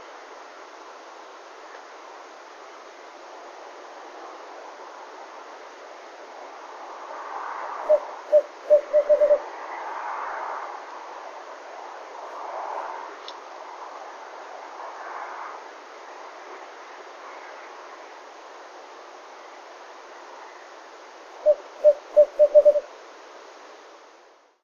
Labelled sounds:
Western Screech Owl (Megascops kennicottii)
- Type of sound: song